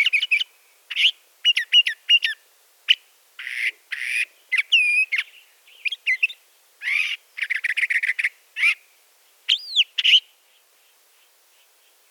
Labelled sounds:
Crissal Thrasher (Toxostoma crissale)
- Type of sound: song